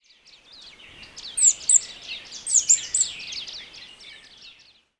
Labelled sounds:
Mauritius Fody (Foudia rubra)
- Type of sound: call
- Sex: female
- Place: Alexandra Falls, Black River Gorges National Park, Savanne District, Mauritius
- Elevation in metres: 650
- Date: 2017-10-03 09:40